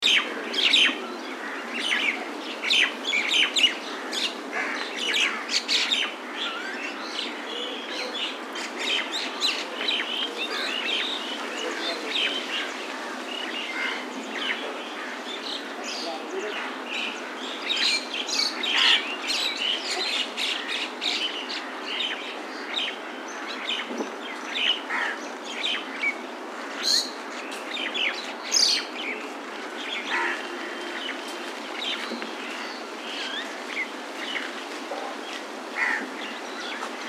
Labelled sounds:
Bank Myna (Acridotheres ginginianus)
- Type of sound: call
- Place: New Delhi (approx location, near airport), India
- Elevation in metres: 240
- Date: 2013-01-19 17:00